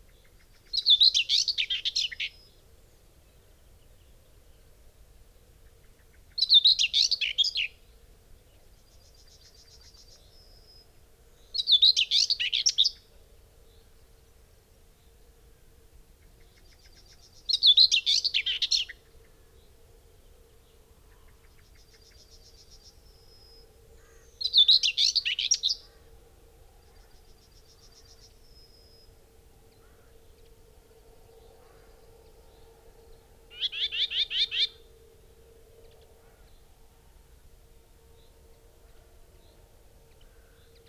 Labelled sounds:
Common Whitethroat (Curruca communis)